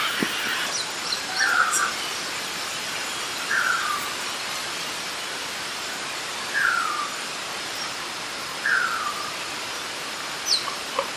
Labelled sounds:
Long-trained Nightjar (Macropsalis forcipata)
- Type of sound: flight call
- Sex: male
- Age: adult
- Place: Tremembé, São Paulo, Brazil
- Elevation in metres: 700
- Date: 2021-09-22 18:07